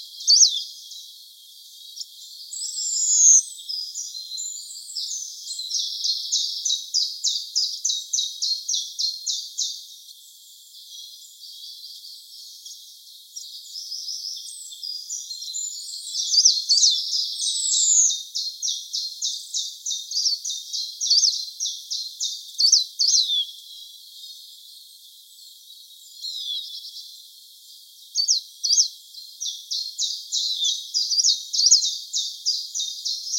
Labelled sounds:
Hume's Leaf Warbler (Phylloscopus humei)